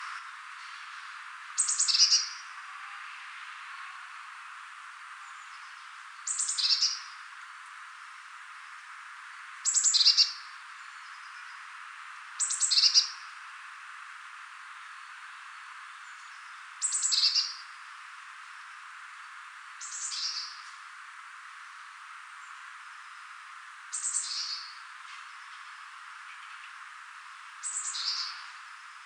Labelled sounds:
Eurasian Blue Tit (Cyanistes caeruleus)
- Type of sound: alarm call
- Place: Augsburg, Vogelmauer 13, Germany
- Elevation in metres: 480
- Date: 2016-01-25 10:00
- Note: "(angry) alarm" -- in neighbours-gardens -- sound was trapped